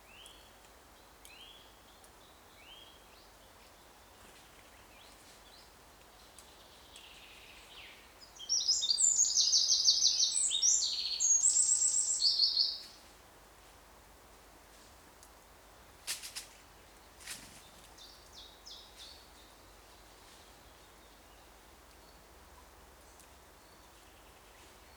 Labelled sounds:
Eurasian Wren (Troglodytes troglodytes)
- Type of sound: song